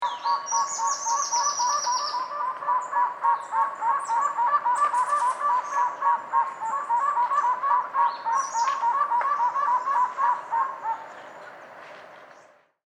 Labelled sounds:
Prong-billed Barbet (Semnornis frantzii)
- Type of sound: duet, song
- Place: Cerro Colorado, Panama
- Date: 2015-02-28 8:00